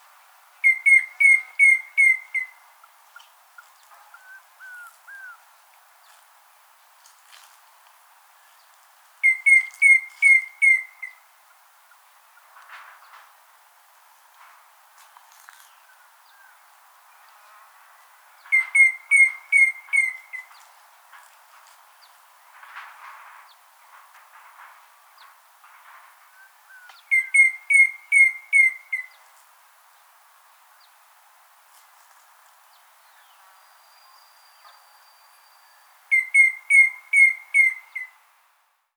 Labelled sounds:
Cajamarca Antpitta (Grallaria cajamarcae)
- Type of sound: song
- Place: José Gálvez District (near Celendín), Celendín Province, Cajamarca, Peru
- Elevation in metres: 2900
- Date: 2023-12-04 16:00